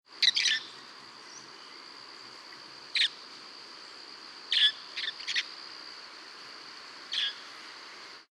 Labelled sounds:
Brown-hooded Parrot (Pyrilia haematotis)
- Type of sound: call
- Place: Tapantí NP, Cartago, Costa Rica
- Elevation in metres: 1250
- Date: 2010-03-17 07:45